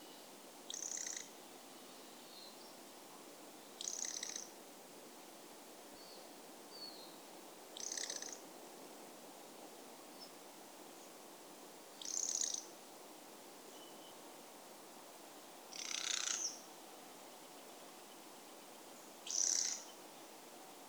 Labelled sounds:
Mistle Thrush (Turdus viscivorus)
- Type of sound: call
- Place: Bäcksjön, Umeå, Västerbottens län, Sweden
- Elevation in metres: 70
- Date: 2018-08-05 06:00